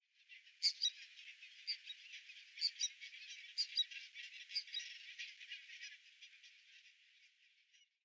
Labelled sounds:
Red-breasted Goose (Branta ruficollis)
- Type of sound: call
- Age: adult
- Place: Serooskerke, Schouwen-Duiveland, Zeeland, Netherlands
- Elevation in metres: 0
- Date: 2019-02-15 16:58